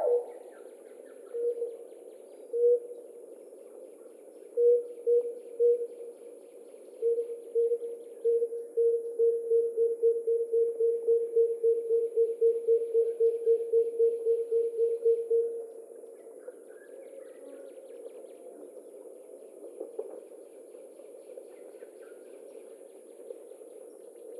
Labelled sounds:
Tambourine Dove (Turtur tympanistria)
- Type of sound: song